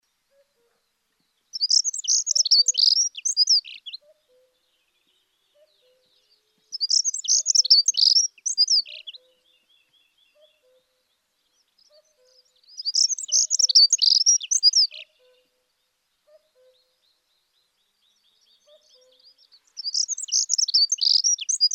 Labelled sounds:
Dunnock (Prunella modularis)
- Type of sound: song
- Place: Coll de Pal, Bagà, Catalunya, Spain
- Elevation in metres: 1900
- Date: 2019-05-01 09:00